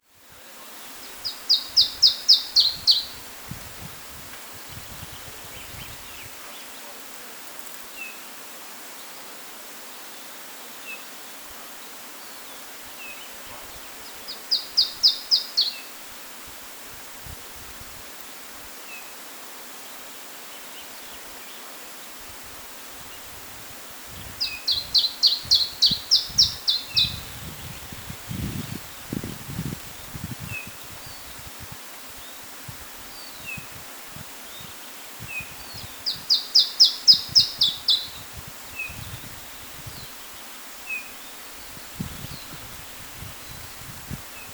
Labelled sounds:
Iberian Chiffchaff (Phylloscopus ibericus)
- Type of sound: song
- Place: Fulufjällsgården (near Mörkret), Älvdalen Municipality, Dalarnas län, Sweden
- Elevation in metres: 550
- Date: 2019-06-16 10:30